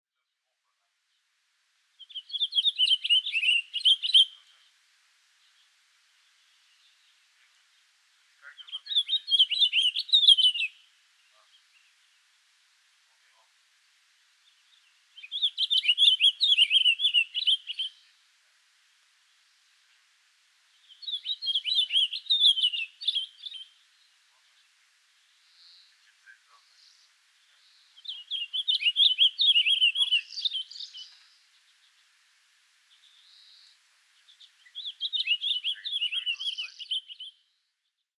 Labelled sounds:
Pine Grosbeak (Pinicola enucleator)
- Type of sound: song
- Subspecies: enucleator
- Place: Neljän Tuulen Tupa vt 4 (near Inari), Pohjois-Lappi, Lappi, Finland
- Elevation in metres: 170
- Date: 2024-04-02 08:59